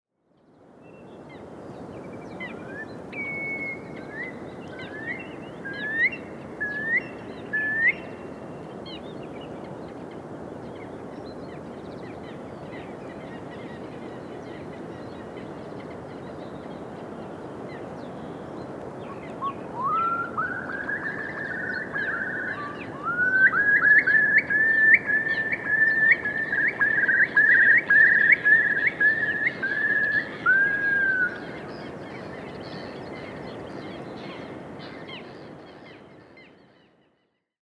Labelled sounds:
Eurasian Curlew (Numenius arquata)
- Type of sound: song
- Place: Storsjödeltat, Ljungdalen Jämtland, Sweden
- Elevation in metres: 550
- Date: 2022-06-02 06:00